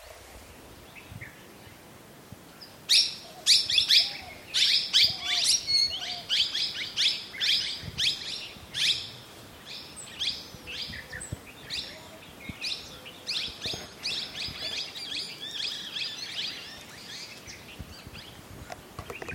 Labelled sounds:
Plum-headed Parakeet (Psittacula cyanocephala)
- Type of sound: call
- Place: Sinhagad valley, Pune, Maharashtra, India
- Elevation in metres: 750
- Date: 2011-01-28 08:23